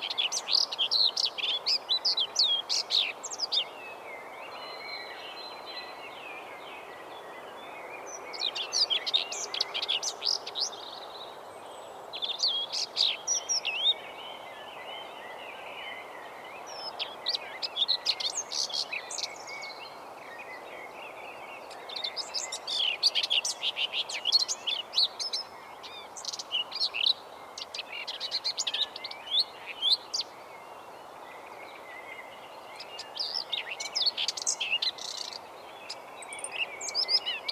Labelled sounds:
Common Whitethroat (Curruca communis)